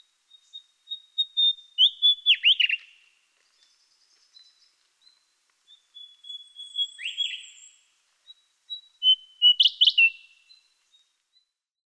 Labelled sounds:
Grey-bellied Tesia (Tesia cyaniventer)
- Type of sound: song